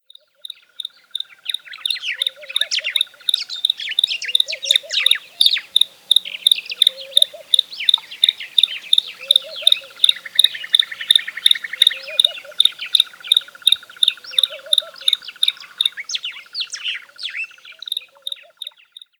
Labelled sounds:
Neddicky (Cisticola fulvicapilla)
- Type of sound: call
- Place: Klerksdorp, Southern DC, North West, South Africa
- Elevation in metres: 1400
- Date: 2019-03-12 06:00
- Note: The continuous, monotonous call from the bird in summer. From short thorn tree next to gravel road